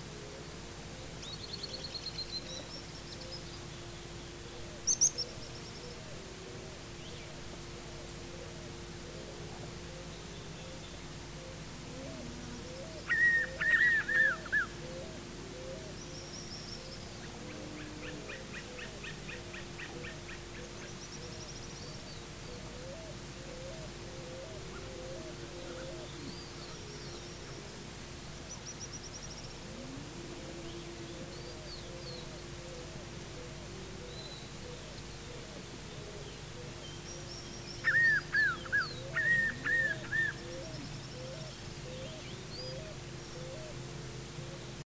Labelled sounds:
Chaco Puffbird (Nystalus striatipectus)